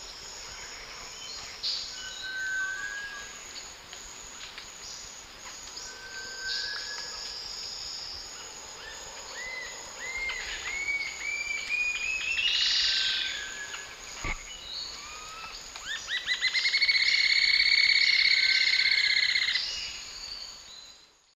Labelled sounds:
White-chinned Jacamar (Galbula tombacea)